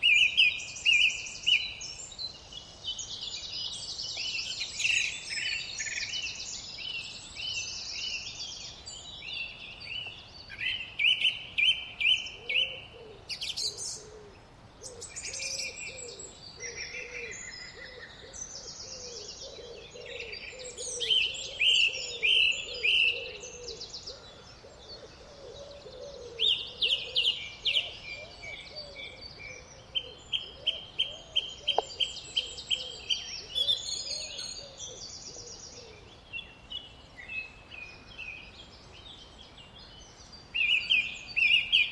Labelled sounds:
Song Thrush (Turdus philomelos)
- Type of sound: song